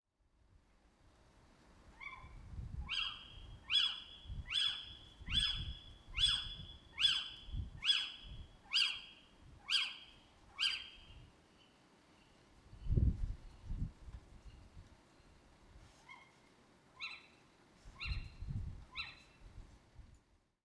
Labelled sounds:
Little Owl (Athene noctua)
- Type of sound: call
- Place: Luz de Tavira (near Luz (Luz de Tavira)), Tavira, Faro, Portugal
- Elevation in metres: 40
- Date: 2023-08-11 03:31